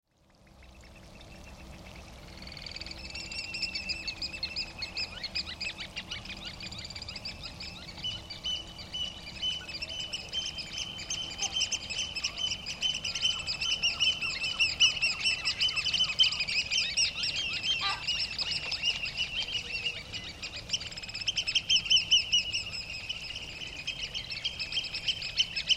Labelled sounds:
Eurasian Oystercatcher (Haematopus ostralegus)
- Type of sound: call
- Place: Enseada de Espiñeiro, Arousa, Pontevedra, Galicia, Spain
- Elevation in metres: 0
- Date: 2022-09-03 13:00
- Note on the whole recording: Piping display